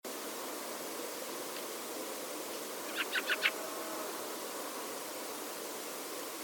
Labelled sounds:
Fieldfare (Turdus pilaris)
- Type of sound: nocturnal flight call
- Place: Great Britain (near Stirling), Stirling, Scotland, United Kingdom
- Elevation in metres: 10
- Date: 2020-10-17 01:30